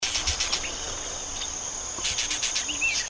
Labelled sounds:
Mackinnon's Shrike (Lanius mackinnoni)
- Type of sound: call
- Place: Mount Cameroon, Cameroon
- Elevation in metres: 1100
- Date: 2012-03-27
- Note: Calling from a small bush overlooking pastureland at the base of the mountain